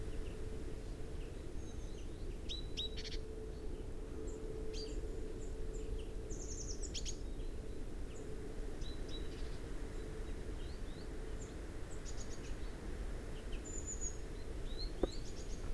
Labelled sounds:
Great Tit (Parus major)
- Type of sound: call
- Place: Ryedale District (near West Lutton), North Yorkshire, England, United Kingdom
- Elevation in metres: 100
- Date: 2017-01-02 08:47